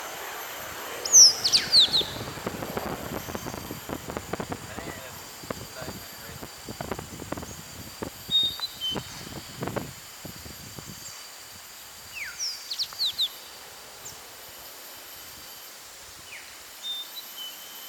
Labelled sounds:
Blue-rumped Parrot (Psittinus cyanurus)
- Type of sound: flight call
- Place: Central Catchment Nature Reserve, Singapore
- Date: 2021-12-21 09:27
- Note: Flight call. Unfortunately only a brief recording, as is often the case with this species